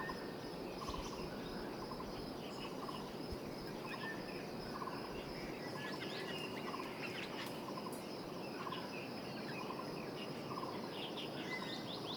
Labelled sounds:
Bronzed Drongo (Dicrurus aeneus)
- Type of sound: call
- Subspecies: braunianus
- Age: adult
- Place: Shanshang District, Tainan City, Taiwan
- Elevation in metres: 40
- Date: 2021-03-06 07:39
- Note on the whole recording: Foraging calls from a small group of 4 individuals in between 00:00 to 00:40, as they quietly forages in a small bamboo strand, giving soft chirps occasionally. Then after 00:40 something alerts the group and one individual gave the mimic call of Crested Goshawk, which can be heard at 00:45 and 1:04. The group then flew off